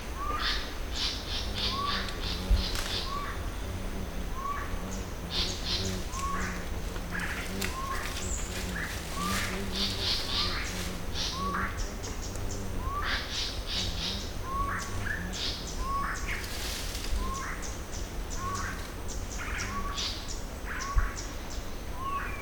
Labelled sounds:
Golden Monarch (Carterornis chrysomela)
- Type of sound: song
- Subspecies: aurantiacus
- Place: Nimbokrang, Papua, Indonesia
- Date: 2010-10-28 09:36